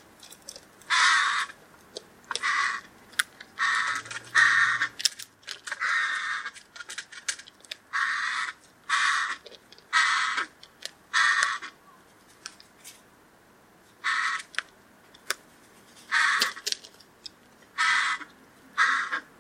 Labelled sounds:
Hooded Crow (Corvus cornix)
- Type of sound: call